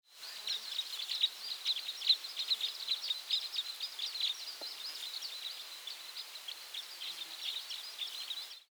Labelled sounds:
Red Crossbill (Loxia curvirostra)
- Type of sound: call
- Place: Berel, Altai, Kazakhstan
- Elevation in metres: 1200
- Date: 2013-07-04 16:00
- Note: mainly type X flight calls, and type C (Julien Rochefort)